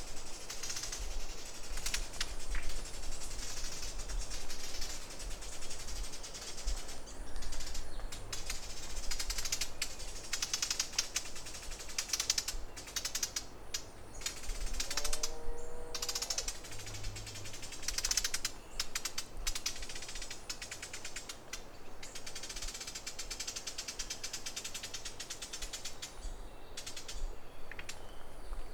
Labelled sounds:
Grey-breasted Wood Wren (Henicorhina leucophrys)
- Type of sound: call